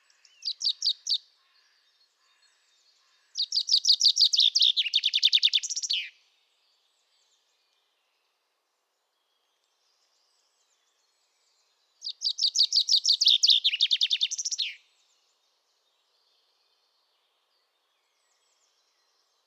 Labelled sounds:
Common Chaffinch (Fringilla coelebs)
- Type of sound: song